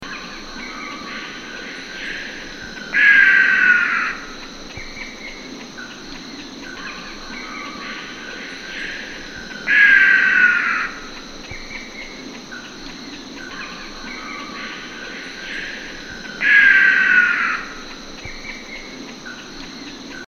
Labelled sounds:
Golden-green Woodpecker (Piculus chrysochloros)
- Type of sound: canto
- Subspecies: polyzonus
- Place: RPPN Estação Veracel, Porto Seguro-BA, Bahia, Brazil
- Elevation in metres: 80
- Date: 2016-09-16 06:35